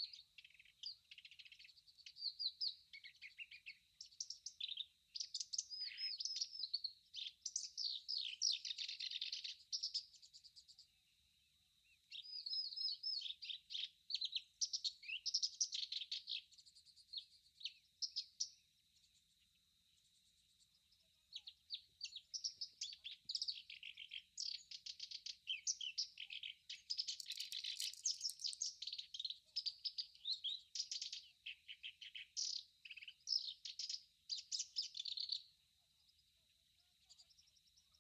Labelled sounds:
Black-browed Reed Warbler (Acrocephalus bistrigiceps)
- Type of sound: song